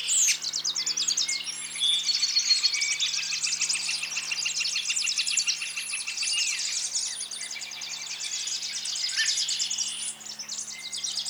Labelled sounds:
Chipping Sparrow (Spizella passerina)